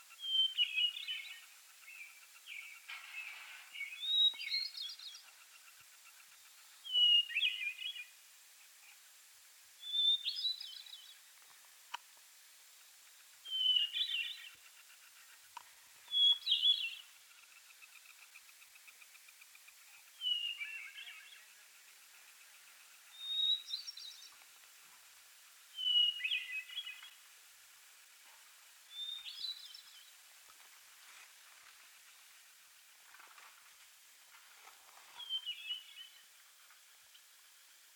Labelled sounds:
Hermit Thrush (Catharus guttatus)
- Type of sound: song